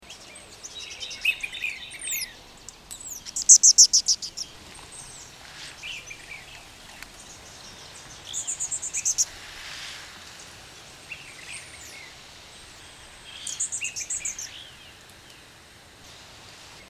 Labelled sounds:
Buff-bellied Hummingbird (Amazilia yucatanensis)
- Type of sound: call
- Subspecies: chalconota
- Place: Sabal Palm Sanctuary, Cameron Co., Texas, United States
- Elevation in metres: 10
- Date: 2013-04-18 07:00